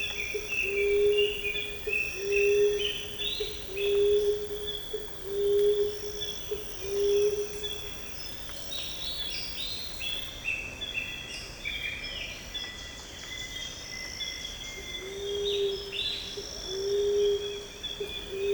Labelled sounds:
Common Emerald Dove (Chalcophaps indica)
- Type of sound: song